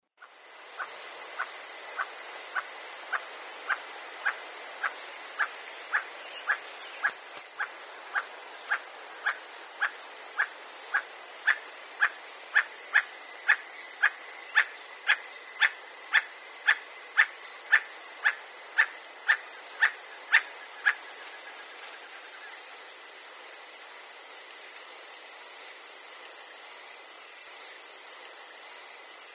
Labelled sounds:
Emerald Toucanet (Aulacorhynchus prasinus)
- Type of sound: call
- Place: Esperanza Verde, Nicaragua
- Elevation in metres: 1200